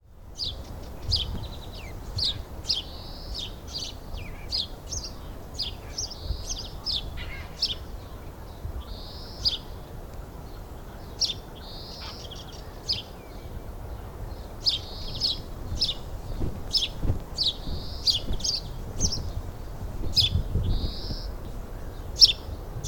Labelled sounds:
House Sparrow (Passer domesticus)
- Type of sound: song
- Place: Bay of Cádiz (near Poblado de Sancti Petri), Cádiz, Andalucía, Spain
- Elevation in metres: 10
- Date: 2024-01-20 08:00